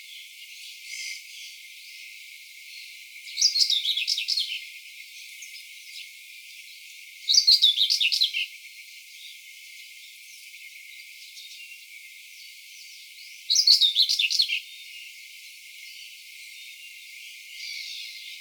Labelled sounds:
Common Whitethroat (Curruca communis)
- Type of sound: song